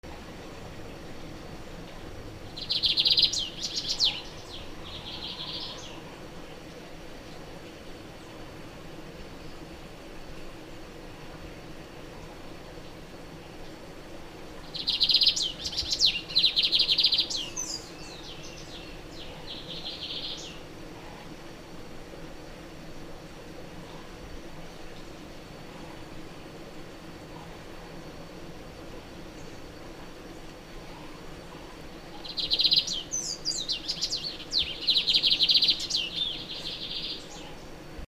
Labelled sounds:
Lined Seedeater (Sporophila lineola)
- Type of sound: song
- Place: São josé dos Campos/SP, Brazil
- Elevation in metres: 700
- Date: 2010-03-07